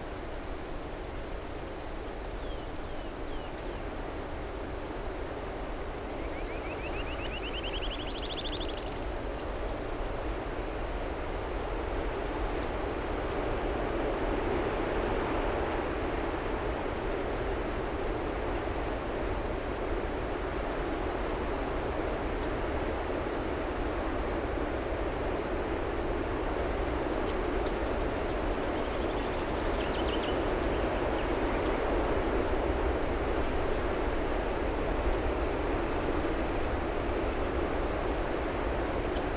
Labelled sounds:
White-chinned Thistletail (Asthenes fuliginosa)